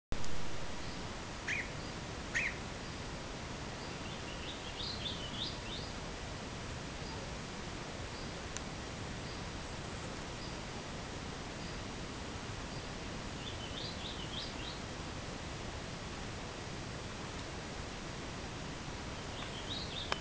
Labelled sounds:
Brown-capped Vireo (Vireo leucophrys)
- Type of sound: song
- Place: DMI Cuchilla del san juan, Apia risaralda, Colombia
- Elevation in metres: 1900
- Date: 2013-08-12 06:30